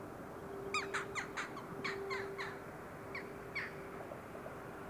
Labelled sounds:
Western Jackdaw (Coloeus monedula)
- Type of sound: call
- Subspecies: spermologus
- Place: IJsselstein, IJsselstein, Utrecht, Netherlands
- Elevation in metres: 0
- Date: 2020-05-26 06:21